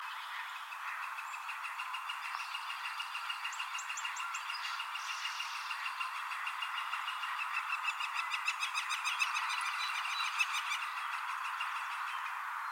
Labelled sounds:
Northern Flicker (Colaptes auratus)
- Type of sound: song
- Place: Peterborough, Peterborough County, Ontario, Canada
- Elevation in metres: 220
- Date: 2015-04-13 06:30
- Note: Northern Flicker seen in tree directly above me. Lots of background noise...there may be Junco or chipping sparrow in background as well